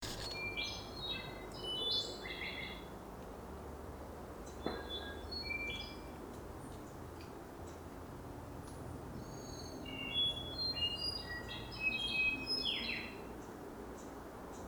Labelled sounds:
Slate-colored Solitaire (Myadestes unicolor)
- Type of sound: call
- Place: Reserva Privada Gucumatz, Baja Verapaz, Guatemala
- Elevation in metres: 1700
- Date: 2016-12-10 17:00